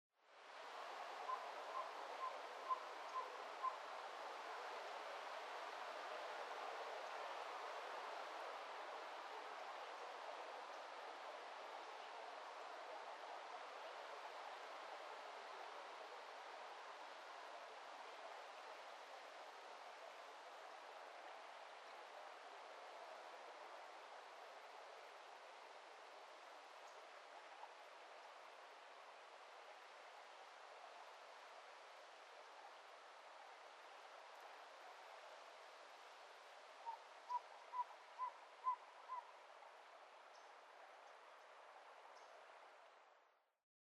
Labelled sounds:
Mountain Pygmy Owl (Glaucidium gnoma)
- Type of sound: song
- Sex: male
- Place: Huachuca Canyon, Ft Huachuca, Arizona, United States
- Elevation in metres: 1700
- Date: 2013-04-24 11:41
- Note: sang from trees that neighbored nest hole with female